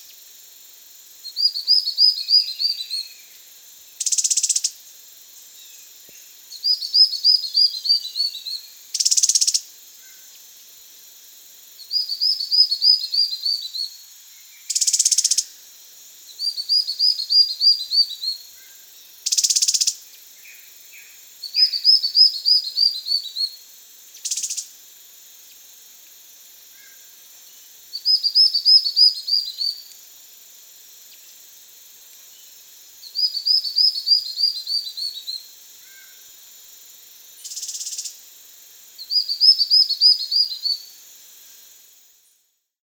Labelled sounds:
White-bibbed Antbird (Myrmoderus loricatus)